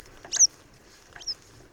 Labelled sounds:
Western Yellow Wagtail (Motacilla flava)
- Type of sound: call
- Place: Observatoire de la Réserve Naturelle de l'Estuaire de la Seine (near Gonfreville-l'Orcher), Seine-Maritime, Normandie, France
- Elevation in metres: 10
- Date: 2022-04-26 19:47